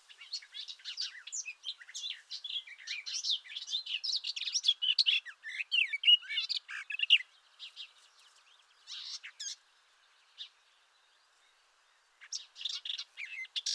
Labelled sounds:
Garden Warbler (Sylvia borin)
- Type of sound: song
- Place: la godeliniere, Saint-Mars-du-Désert, Loire-Atlantique, Pays de la Loire, France
- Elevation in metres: 20
- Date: 2022-04-28 12:36